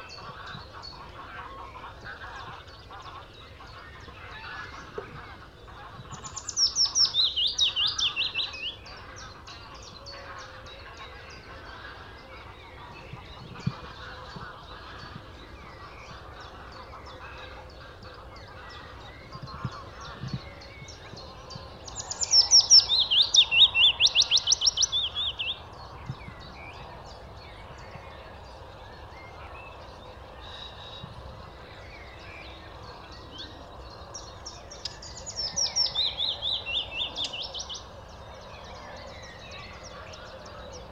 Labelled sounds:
Willow Warbler (Phylloscopus trochilus)
- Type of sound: song